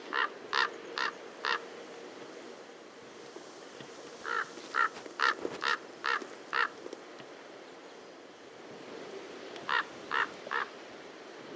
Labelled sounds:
Northern Raven (Corvus corax)
- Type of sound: call
- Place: Patagonia Preserve, Santa Cruz County, AZ, United States
- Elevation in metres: 1200
- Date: 2009-05-11 10:00